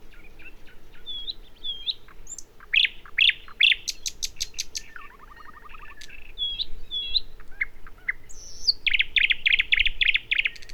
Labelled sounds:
Thrush Nightingale (Luscinia luscinia)
- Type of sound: song
- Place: Brandenburg (near Schwedt/Oder), Gryfino County, Brandenburg, Germany
- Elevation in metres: 0
- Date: 2017-05-20 20:30